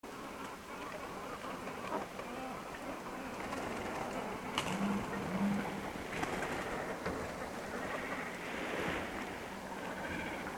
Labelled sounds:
Eurasian Bittern (Botaurus stellaris)
- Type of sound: call, wing noise in flight
- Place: Damchik, Kamyzyaksky District, Astrakhan Oblast, Russian Federation
- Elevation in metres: -20
- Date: 2021-09-28 23:00